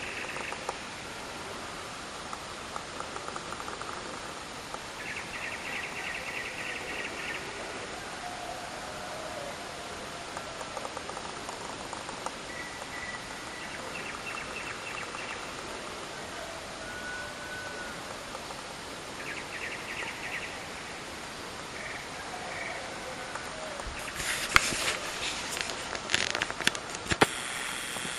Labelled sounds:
Thrush Nightingale (Luscinia luscinia)
- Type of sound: song